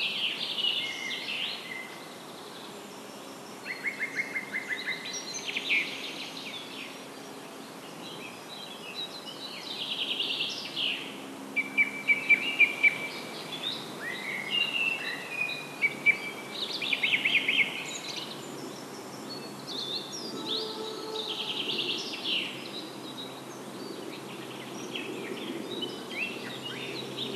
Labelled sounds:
Song Thrush (Turdus philomelos)
- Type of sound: song